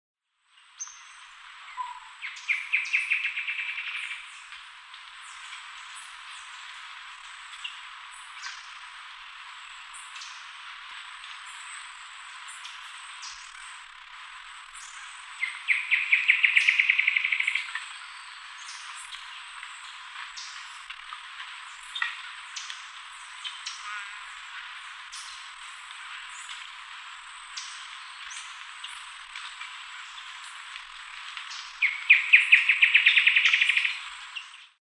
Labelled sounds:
Spot-tailed Antwren (Herpsilochmus sticturus)
- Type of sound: song
- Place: Km 85 area, Bolivar 100 -, Venezuela
- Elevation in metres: 200
- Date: 1994-10-22 10:15